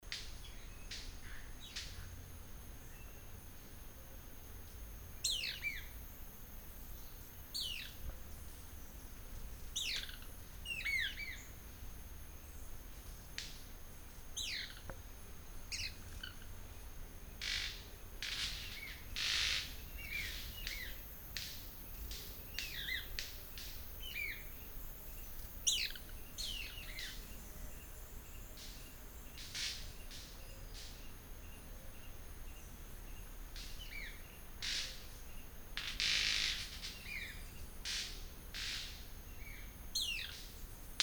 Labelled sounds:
Golden-collared Manakin (Manacus vitellinus)
- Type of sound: song, wing snaps, wing whirrs
- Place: Torti, San Francisco Nature Reserve, Panama
- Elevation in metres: 320
- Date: 2017-02-08 14:46